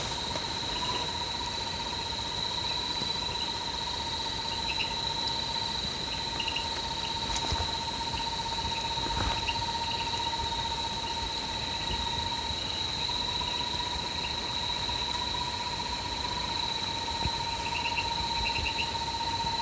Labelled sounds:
Buff-fronted Owl (Aegolius harrisii)
- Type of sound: song